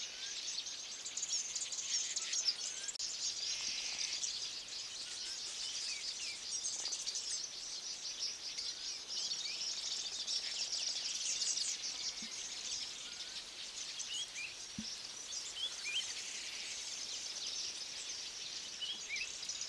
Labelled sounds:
Southern Red Bishop (Euplectes orix)